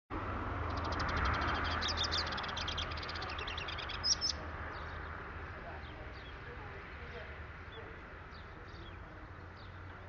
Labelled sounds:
Sykes's Warbler (Iduna rama)
- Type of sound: song
- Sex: male
- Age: adult
- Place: Yasuj, Kohgiluyeh and Boyer-Ahmad Province, Iran
- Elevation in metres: 1800
- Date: 2021-04-28 12:00